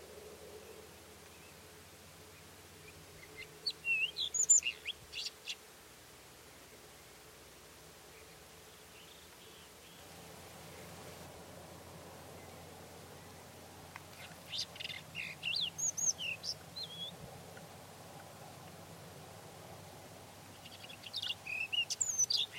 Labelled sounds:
Sabota Lark (Calendulauda sabota)
- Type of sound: mimicking